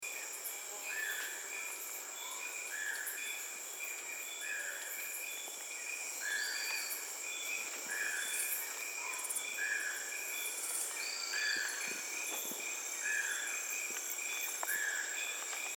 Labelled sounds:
Channel-billed Toucan (Ramphastos vitellinus)
- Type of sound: duet, song
- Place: Road Northwest of Atalaya, Junín, Peru
- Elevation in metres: 800
- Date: 2013-09-27 17:07